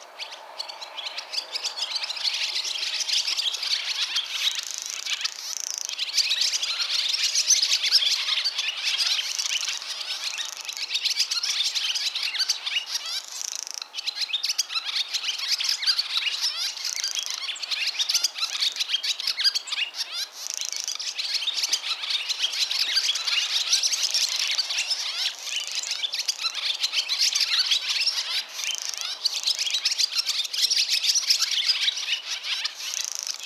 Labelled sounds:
Barn Swallow (Hirundo rustica)